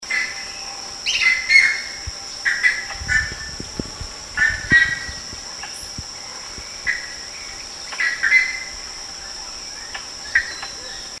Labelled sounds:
Buff-necked Ibis (Theristicus caudatus)
- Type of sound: song
- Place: Puerto Lopez, Meta, Colombia
- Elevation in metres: 170
- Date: 2013-03-02 11:00